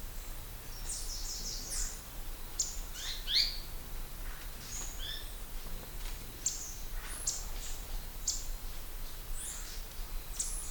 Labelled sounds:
Azara's Spinetail (Synallaxis azarae)
- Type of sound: song